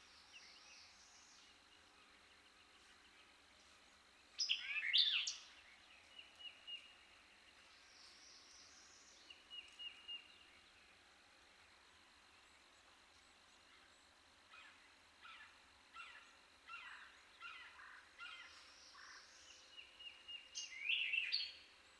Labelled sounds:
White-eyed Vireo (Vireo griseus)
- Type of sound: song